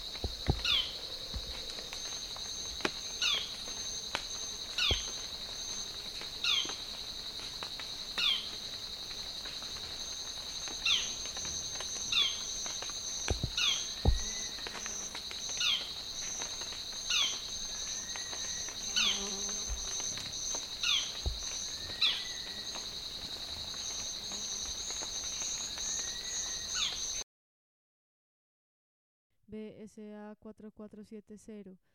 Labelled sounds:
Saffron-crested Tyrant-Manakin (Neopelma chrysocephalum)